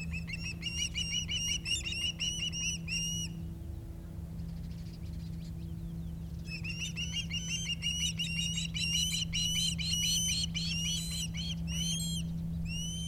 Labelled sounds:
Western Osprey (Pandion haliaetus)